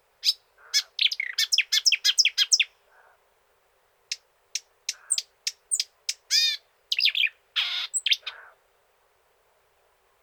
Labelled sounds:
Marsh Warbler (Acrocephalus palustris)
- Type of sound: song